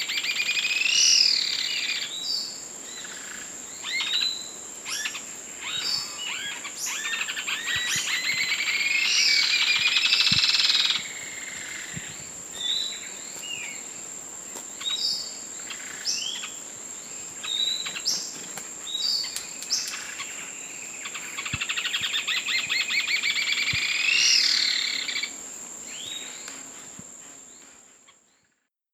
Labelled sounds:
White-chinned Jacamar (Galbula tombacea)